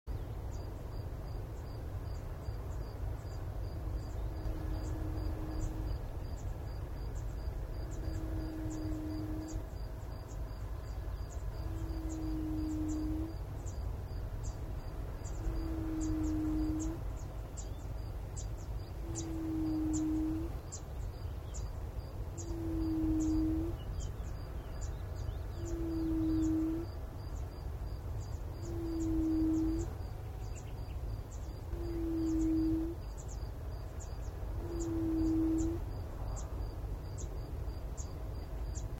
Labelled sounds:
Common Buttonquail (Turnix sylvaticus)
- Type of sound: song
- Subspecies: sylvaticus
- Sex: female
- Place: sidi moussa-oualidia, el jadida, marruecos, Morocco
- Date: 2017-06-23
- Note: Sesión 17 de canto de una hembra. En esta ocasión sólo conseguí grabar de cerca uno de los ejemplares y no los dos. Volví a repetir localidad en la parcela donde grabé el día 21 de junio pues se dio la peculiar circunstancia de que había dos hembras de torillo cantando a la vez pues sus territorios eran anexos. Coloqué dos grabadoras intentando que cada uno de los aparatos coincidieran cerca del cantadero de cada uno de los ejemplares. Por desgracia hay motores de gasolina cercanos que los lugareños utilizan para accionar bombas de agua con las que regar sus parcelas de cultivo, pero el audio tiene el suficiente interés ornitológico como para subirlo a la web aun con un fuerte filtraje el cual, por otra parte, no parece afectar al canto demasiado debido a su concreto rango de frecuencia sonora. El torillo andaluz tiene una interesante inversión en los papeles sexuales poco frecuente en las aves, ya que la hembra, que es más colorida y casi un tercio mayor que el macho, canta y defiende el territorio mientras que él es quien incuba y cuida de los polluelos